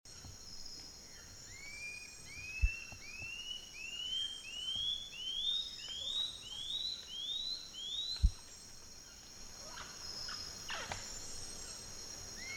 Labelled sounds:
Common Scale-backed Antbird (Willisornis poecilinotus)
- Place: PNN Chiribiquete, cunaré- Amú, Colombia
- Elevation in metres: 350
- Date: 2001-01-02